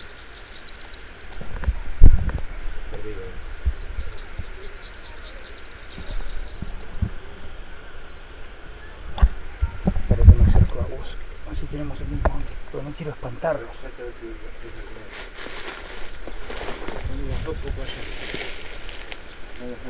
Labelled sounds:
Greater Yellow Finch (Sicalis auriventris)
- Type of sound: song